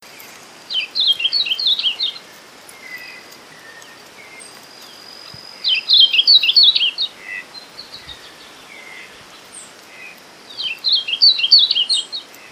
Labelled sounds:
Blackish-blue Seedeater (Amaurospiza moesta)
- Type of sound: song
- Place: Serra da Bocaina, São José do Barreiro, São Paulo, Brazil
- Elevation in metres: 1300
- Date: 2021-09-24 17:18